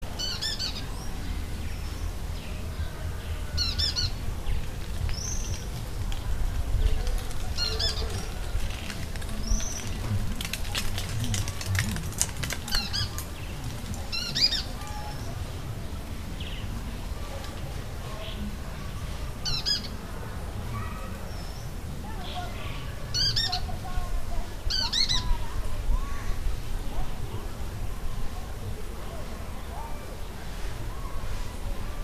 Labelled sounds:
Mouse-colored Tyrannulet (Phaeomyias murina)
- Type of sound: call
- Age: juvenile
- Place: Martins, Rio Grande do Norte, Brazil
- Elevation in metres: 700
- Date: 2017-10-28 09:16